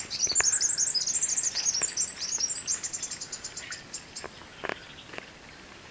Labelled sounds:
Southern Double-collared Sunbird (Cinnyris chalybeus)
- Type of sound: call
- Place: Little Switzerland, Bergville, KwaZulu-Natal, South Africa
- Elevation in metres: 1700
- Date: 2009-09-21 10:30